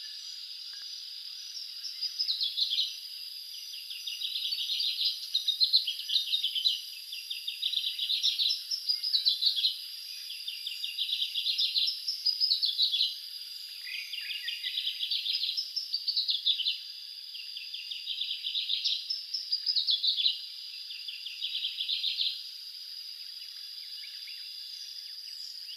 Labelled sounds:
Two-banded Warbler (Myiothlypis bivittata)